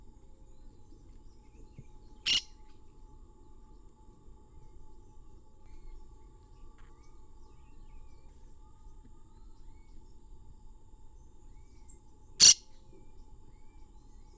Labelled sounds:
Tui Parakeet (Brotogeris sanctithomae)
- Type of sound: call
- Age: adult
- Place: Guayaramerin (near Yata), Vaca Diez, Departamento del Beni, Bolivia
- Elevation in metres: 140
- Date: 2023-09-06 17:59